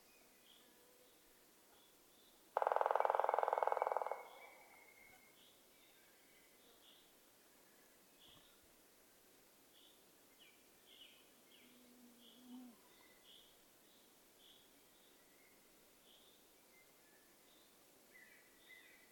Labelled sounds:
Grey-headed Woodpecker (Picus canus)
- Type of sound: drumming
- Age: adult
- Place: Poleski NP, Gmina Urszulin, Włodawa County, Lublin Voivodeship, Poland
- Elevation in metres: 170
- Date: 2024-04-17 14:30
- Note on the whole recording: 6 drums on the poplar trunk in the real time: 0:03, 0:28, 1:08, 2:28, 3:31, 5:05